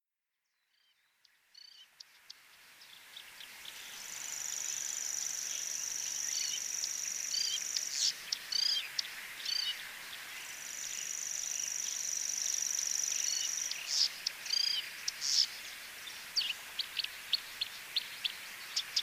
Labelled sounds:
Common Grasshopper Warbler (Locustella naevia)
- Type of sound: song
- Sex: male
- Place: Lublin Governorate (near Lublin), Lublin, lubelskie, Poland
- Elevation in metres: 190
- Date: 2019-05-30 20:30
- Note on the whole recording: Male just starting his nightly performance